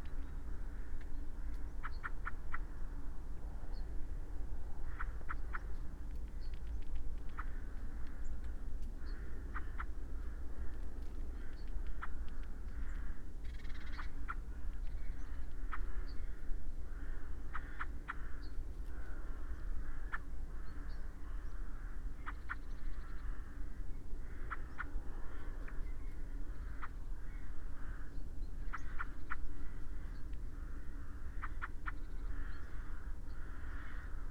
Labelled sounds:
Common Blackbird (Turdus merula)
- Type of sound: call